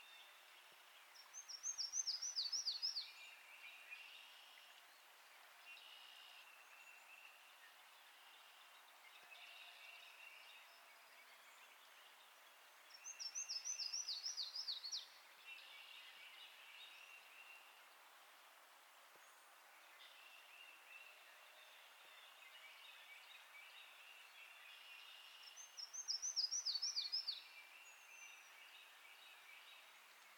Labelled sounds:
Yellow-throated Warbler (Setophaga dominica)
- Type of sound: song
- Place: Upper St. Clair Township (near Upper Saint Clair), Allegheny County, Pennsylvania, United States
- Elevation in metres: 280
- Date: 2020-04-18 08:30